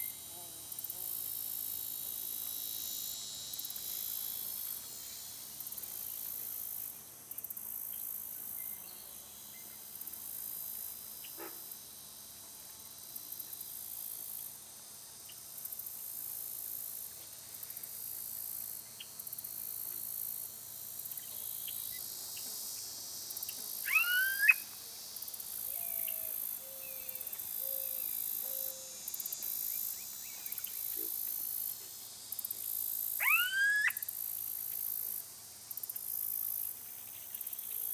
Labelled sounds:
Smooth-billed Ani (Crotophaga ani)